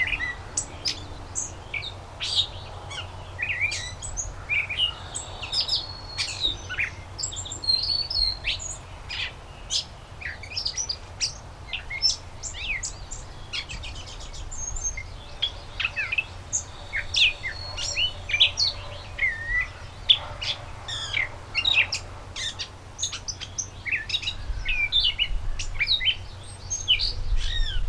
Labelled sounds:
Grey Catbird (Dumetella carolinensis)
- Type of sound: song